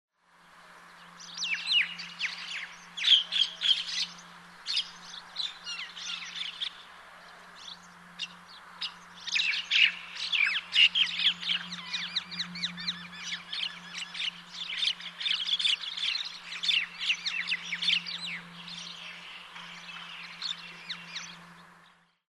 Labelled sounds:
Common Myna (Acridotheres tristis)
- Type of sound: call
- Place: Salalah, Dhofar Governorate, Oman
- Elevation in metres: 10
- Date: 2023-01-27 12:00